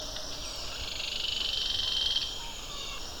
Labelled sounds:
Golden-collared Woodpecker (Veniliornis cassini)
- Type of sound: call
- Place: Iracema falls, Presidente Figueiredo, Amazonas, Brazil
- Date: 2006-07-17 08:15
- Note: ID certainty 100%. (Archiv. tape 391 side A track 35 seq. A)